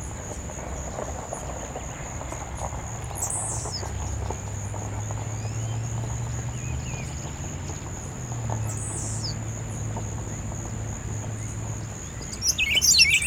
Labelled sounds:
Buff-throated Saltator (Saltator maximus)
- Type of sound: song